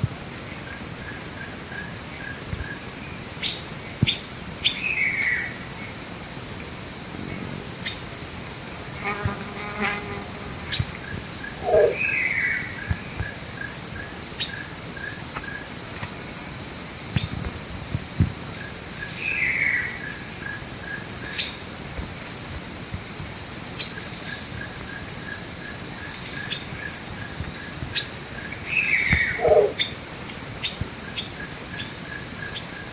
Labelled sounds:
Zigzag Heron (Zebrilus undulatus)
- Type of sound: song